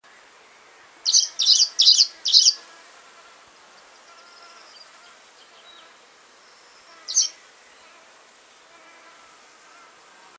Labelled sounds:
Spanish Sparrow (Passer hispaniolensis)
- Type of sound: song
- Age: adult
- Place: Otok Pag, Smokvica and environment, Croatia
- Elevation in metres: 20
- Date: 2022-05-27 10:04